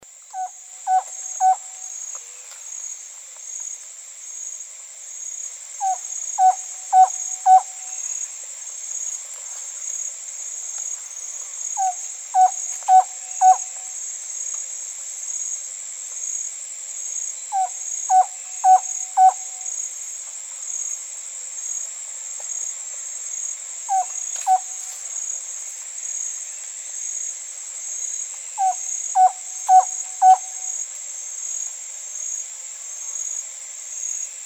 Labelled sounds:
White-lored Antpitta (Hylopezus fulviventris)
- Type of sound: song
- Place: Providencia Trail, Parque Nacional Yasuni, Orellana, Ecuador
- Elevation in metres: 250
- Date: 2009-02-25 08:25
- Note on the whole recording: Response to playback from a bird on ground, then up to .75m up, amid Heliconia along edge of whitewater creek